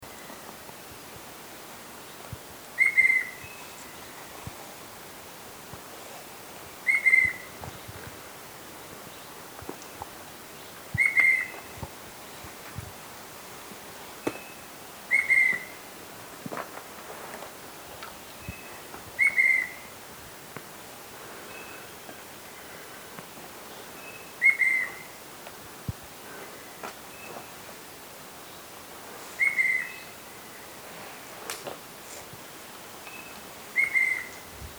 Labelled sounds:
Chami Antpitta (Grallaria alvarezi)
- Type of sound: song
- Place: RNN El Loro Orejiamarillo, Jardin, Antioquia, Colombia
- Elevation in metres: 2000
- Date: 2014-03-08 10:00